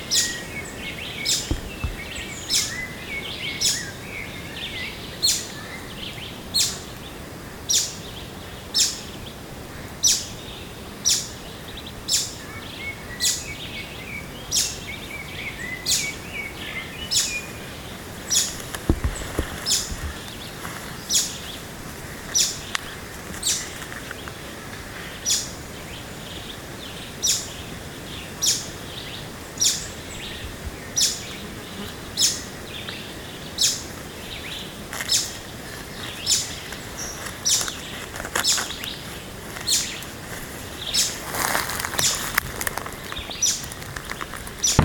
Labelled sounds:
Buff-browed Foliage-gleaner (Syndactyla rufosuperciliata)
- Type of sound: call